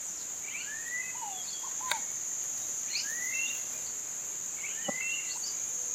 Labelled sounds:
Smooth-billed Ani (Crotophaga ani)
- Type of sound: call
- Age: adult
- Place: Taquaral de Goiás, Taquaral de Goiás, Goiás, Brazil
- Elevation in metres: 750
- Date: 2022-01-27 12:14